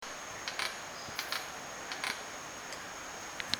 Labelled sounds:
Yellow-eared Toucanet (Selenidera spectabilis)
- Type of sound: call
- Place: Pico Dama, Gracias a Dios Department, Honduras
- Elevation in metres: 280
- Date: 2016-09-25 07:00